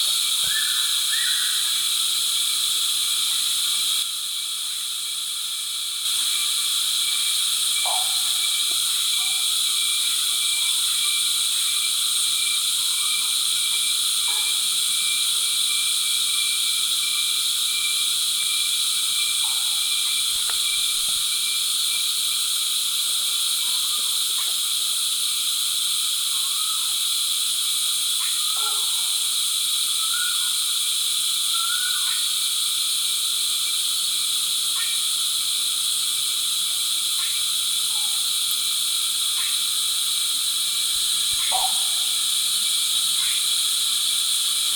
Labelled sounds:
Asian Koel (Eudynamys scolopaceus)
- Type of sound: call
- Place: Sibaliw Research Station Panay, Philippines
- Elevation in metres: 700
- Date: 2018-04-20 17:30